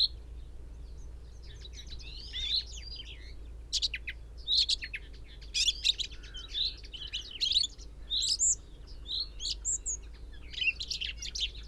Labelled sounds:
Song Thrush (Turdus philomelos)
- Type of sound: song